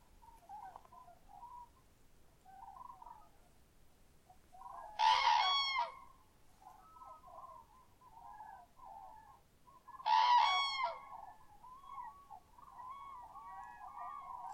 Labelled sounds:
Common Crane (Grus grus)
- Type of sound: call